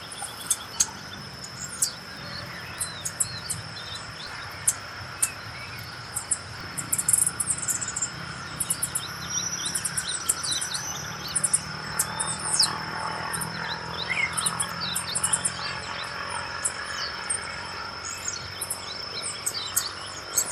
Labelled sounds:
Hooded Tanager (Nemosia pileata)
- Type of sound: song